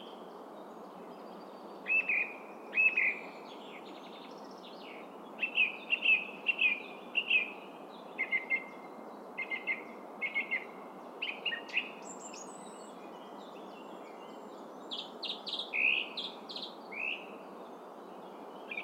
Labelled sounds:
Song Thrush (Turdus philomelos)
- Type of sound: song